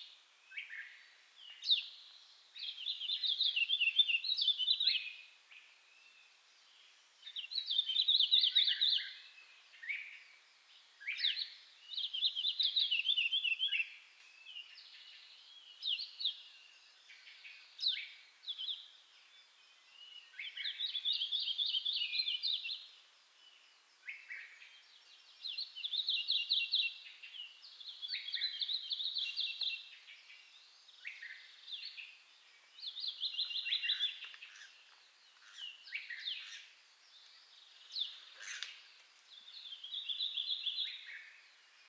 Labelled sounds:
Painted Whitestart (Myioborus pictus)
- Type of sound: dawn song